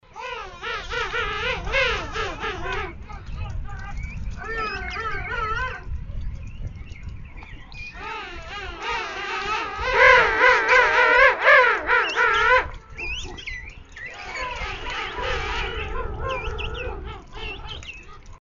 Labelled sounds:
King Penguin (Aptenodytes patagonicus)
- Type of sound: song
- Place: Salisbury Plains, South Georgia, Argentina
- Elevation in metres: 0
- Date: 2004-12-09